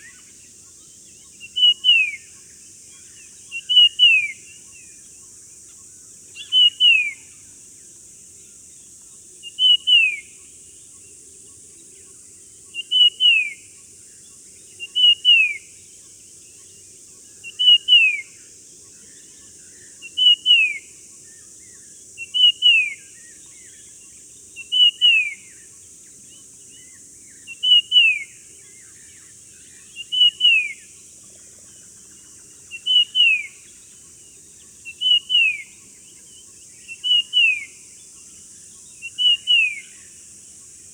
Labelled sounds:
Puff-throated Babbler (Pellorneum ruficeps)
- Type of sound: call